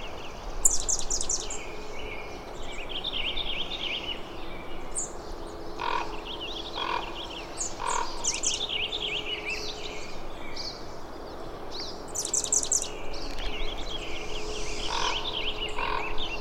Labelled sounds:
Chestnut-backed Chickadee (Poecile rufescens)
- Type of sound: Recorded on a Marantz PMD661 recorder using a Sennheiser ME66 microphone. playback-used:no